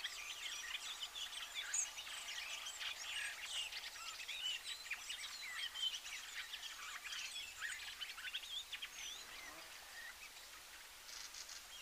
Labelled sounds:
Redwing (Turdus iliacus)